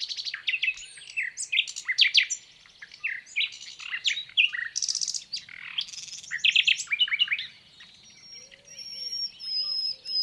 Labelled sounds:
Common Nightingale (Luscinia megarhynchos)
- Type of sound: song